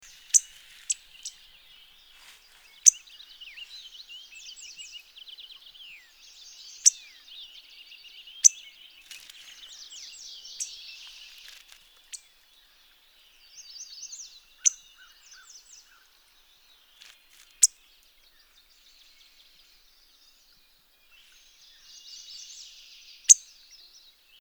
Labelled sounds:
Northern Waterthrush (Parkesia noveboracensis)
- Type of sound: call
- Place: Moscovic Road, Aroostook Co., Maine, United States
- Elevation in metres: 230
- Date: 2011-05-29 09:00